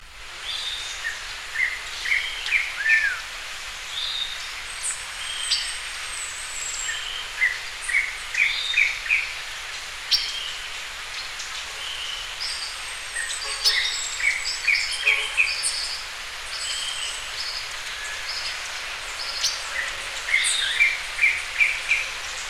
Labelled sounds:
Black Antbird (Cercomacroides serva)
- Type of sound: song
- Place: Archidona area, Napo, Ecuador
- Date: 2006-02-19 14:00
- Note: ID certainty 100%. (Archiv. tape 193 side B track 12 seq. A)